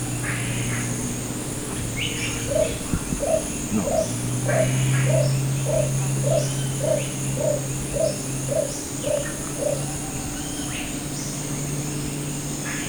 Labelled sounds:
Scarlet-crowned Barbet (Capito aurovirens)
- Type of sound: song
- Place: Barranca (near San Lorenzo), Datem del Marañón Province, Loreto, Peru
- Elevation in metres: 130
- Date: 2022-11-06 16:00